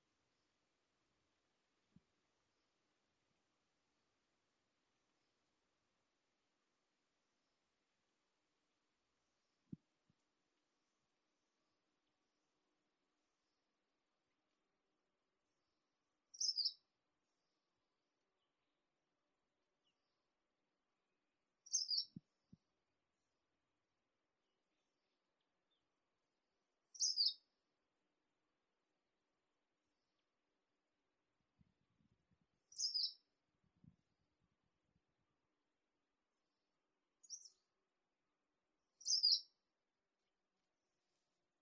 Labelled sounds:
Davison's Leaf Warbler (Phylloscopus intensior)